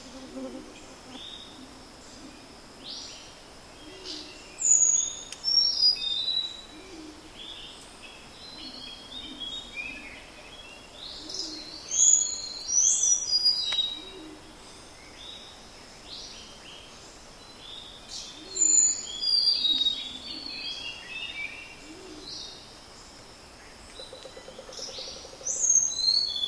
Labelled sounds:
White-throated Jungle Flycatcher (Vauriella albigularis)
- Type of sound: song